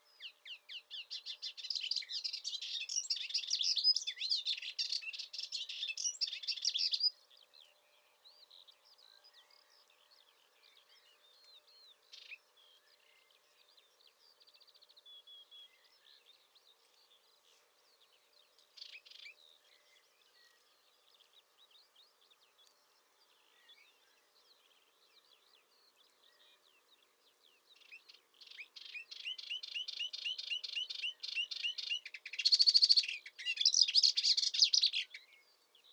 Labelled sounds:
Melodious Warbler (Hippolais polyglotta)
- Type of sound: song